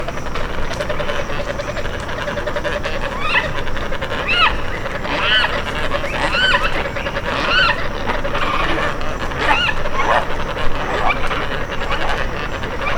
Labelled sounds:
Marabou Stork (Leptoptilos crumenifer)
- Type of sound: call
- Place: Makerere University, Kampala, Central Region, Uganda
- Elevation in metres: 1200
- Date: 2013-02-26 06:30
- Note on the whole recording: Calls from a breeding colony in a large tree on a university campus